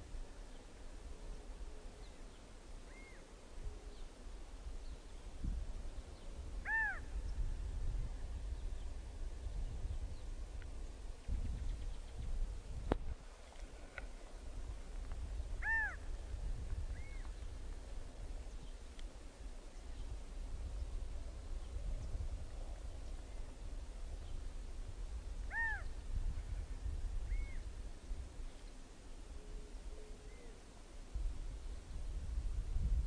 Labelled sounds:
California Quail (Callipepla californica)
- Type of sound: song